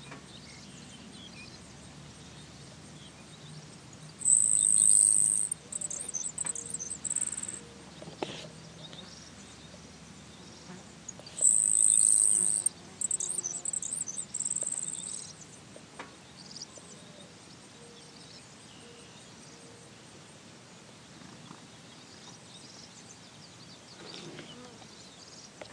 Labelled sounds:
Grasshopper Sparrow (Ammodramus savannarum)
- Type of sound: song